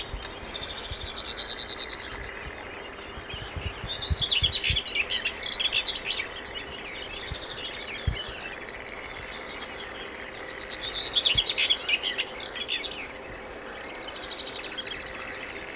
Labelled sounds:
Yellowhammer (Emberiza citrinella)
- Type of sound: song
- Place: Gedser, Fyrvej-halfway-to-the-point, Denmark
- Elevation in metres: 4
- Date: 2014-06-09 03:57
- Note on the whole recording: Not the typical song type for the area